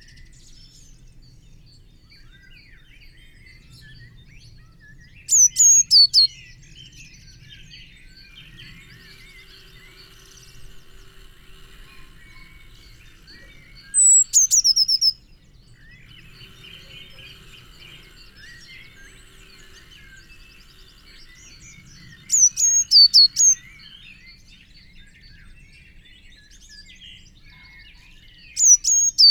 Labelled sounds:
Eurasian Blue Tit (Cyanistes caeruleus)
- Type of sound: song